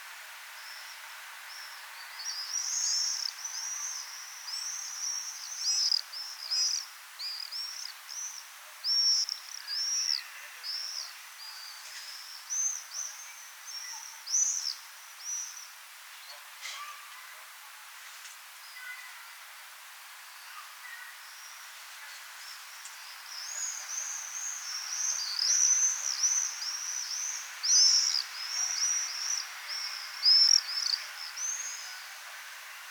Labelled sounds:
Common Swift (Apus apus)
- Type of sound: flight call